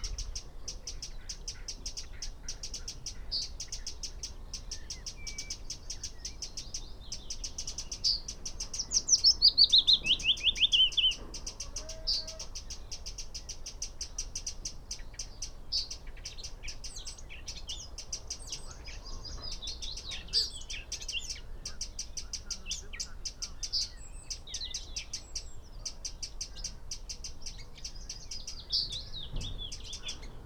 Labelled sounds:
Willow Warbler (Phylloscopus trochilus)
- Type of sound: song